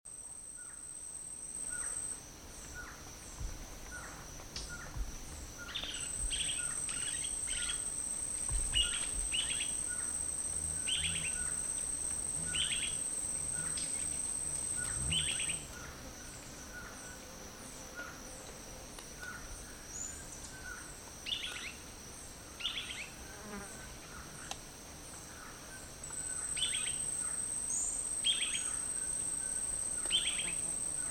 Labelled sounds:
Yellow-throated Flycatcher (Conopias parvus)
- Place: PNN Chiribiquete, cunaré- Amú, Colombia
- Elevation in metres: 350
- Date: 2001-01-02